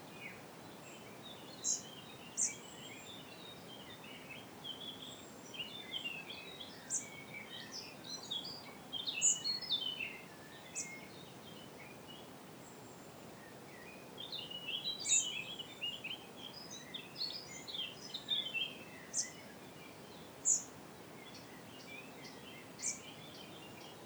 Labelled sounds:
Spotted Flycatcher (Muscicapa striata)